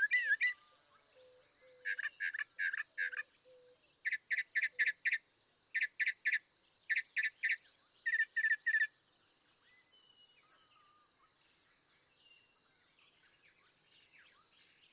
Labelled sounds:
Northern Mockingbird (Mimus polyglottos)